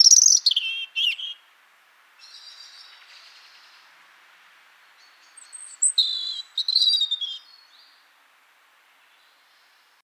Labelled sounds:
European Robin (Erithacus rubecula)
- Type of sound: song